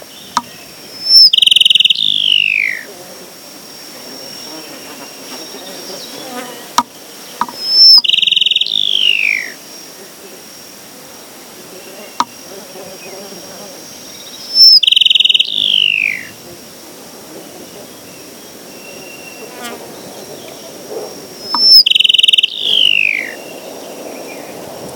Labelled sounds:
African Rock Pipit (Anthus crenatus)
- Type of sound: song
- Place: Vergenoeg, Boshof, Free State, South Africa
- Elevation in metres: 1280
- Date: 2015-12-08 09:00
- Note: Bird responded to playbacks, respond very well. Sitting on fence calling (get recordings of 21 minutes)